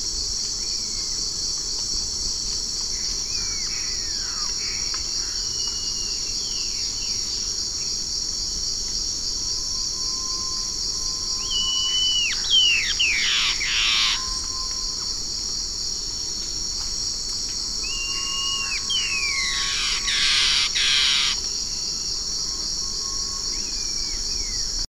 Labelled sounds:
Harlequin Antbird (Rhegmatorhina berlepschi)